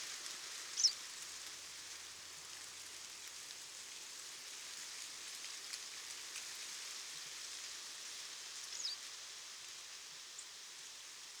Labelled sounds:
Pallas's Reed Bunting (Emberiza pallasi)
- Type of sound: call
- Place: Argalant, Töv, Mongolia
- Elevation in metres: 1200
- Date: 2022-09-10 08:00